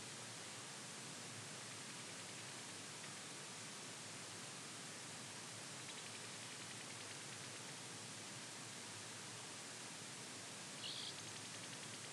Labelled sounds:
Hazel Grouse (Tetrastes bonasia)